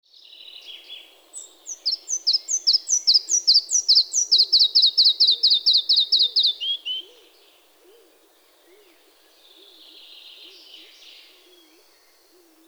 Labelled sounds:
Red-breasted Flycatcher (Ficedula parva)
- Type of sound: song
- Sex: male
- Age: adult
- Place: Råbäck, Västra Götalands län, Sweden
- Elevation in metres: 110
- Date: 1976-06-17 00:00